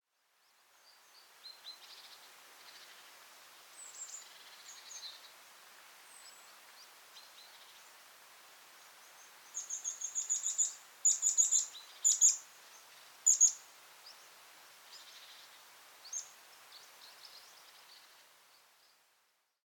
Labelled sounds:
Meadow Pipit (Anthus pratensis)
- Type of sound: flight call
- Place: Landsort, Nynäshamn Municipality, Stockholms län, Sweden
- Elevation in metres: 10
- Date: 2022-09-18 06:30
- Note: Diurnally migrating birds